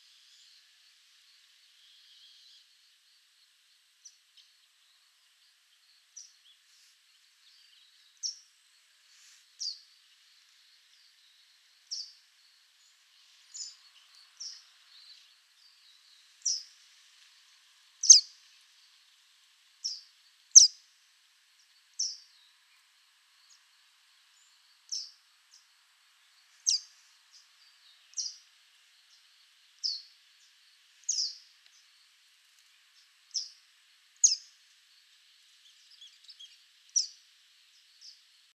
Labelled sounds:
Verdin (Auriparus flaviceps)
- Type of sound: song